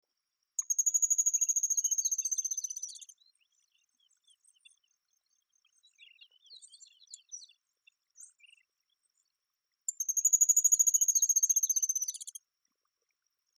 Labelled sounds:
White-wedged Piculet (Picumnus albosquamatus)
- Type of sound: song
- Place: Floresta Ombrófila de Transição, Mata da Água Fria, Guaraí, Tocantins, Brazil
- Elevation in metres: 280
- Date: 2014-03-12 08:00